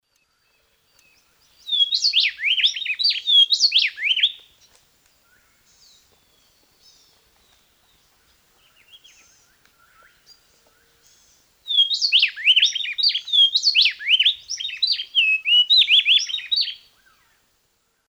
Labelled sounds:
Speckle-breasted Wren (Pheugopedius sclateri)
- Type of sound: duet
- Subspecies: paucimaculatus
- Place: Guayas: Cerro Blanco, Ecuador
- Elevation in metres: 50